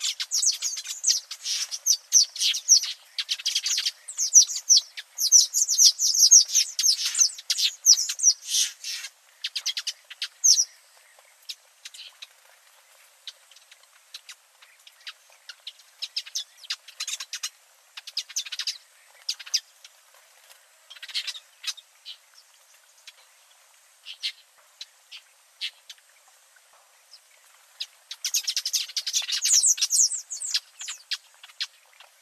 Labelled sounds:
Black-headed Weaver (Ploceus melanocephalus)